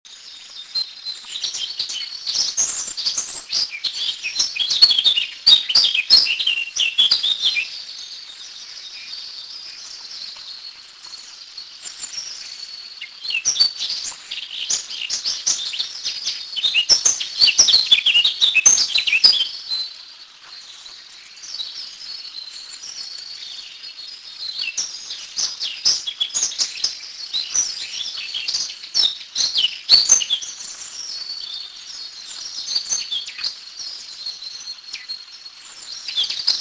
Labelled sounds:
Eurasian Blackcap (Sylvia atricapilla)
- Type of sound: song
- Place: East Riddlesden Hall, Keighley, West Yorkshire, UK, United Kingdom
- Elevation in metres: 105
- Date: 2008-04-28